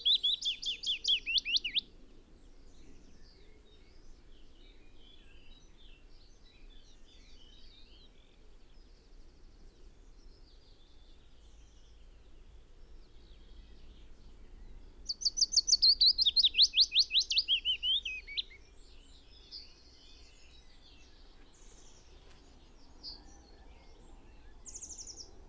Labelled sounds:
Willow Warbler (Phylloscopus trochilus)
- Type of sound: song